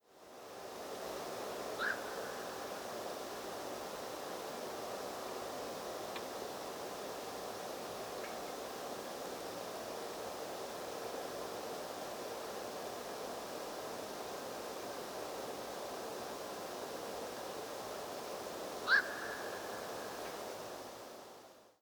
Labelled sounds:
Black-crowned Night Heron (Nycticorax nycticorax)
- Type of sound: nocturnal flight call
- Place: Tarnos, Landes, Nouvelle-Aquitaine, France
- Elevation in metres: 40
- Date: 2021-03-24 01:18